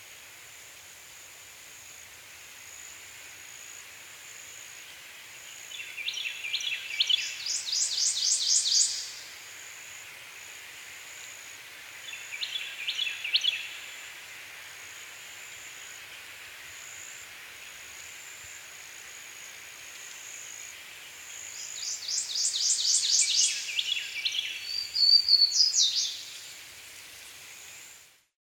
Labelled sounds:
Prothonotary Warbler (Protonotaria citrea)
- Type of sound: song